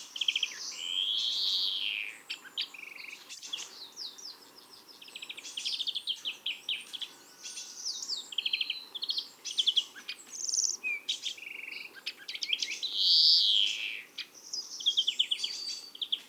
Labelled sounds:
European Greenfinch (Chloris chloris)
- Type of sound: song